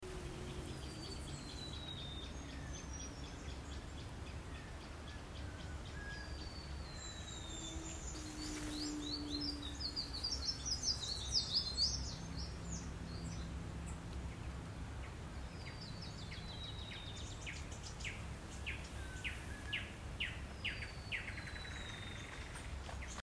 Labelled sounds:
Buff-breasted Mountain Tanager (Dubusia taeniata)
- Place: Parque Natural Chicaque, Cundinamarca, Colombia
- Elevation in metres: 2300
- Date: 2023-01-22 07:00
- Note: Distant "see-eeuw" call heard a few times in cloud forest